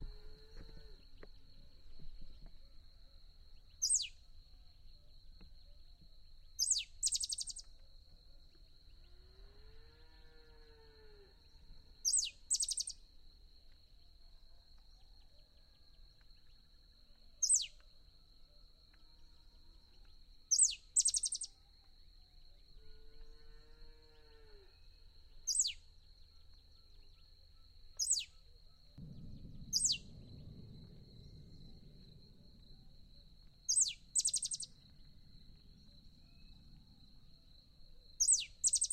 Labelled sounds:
Black-chested Sparrow (Peucaea humeralis)
- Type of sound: song
- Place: Maninalcingo. entre Ahuehuetltlan y Piaxtla, Puebla, Mexico
- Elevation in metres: 1500
- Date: 2016-08-12 09:00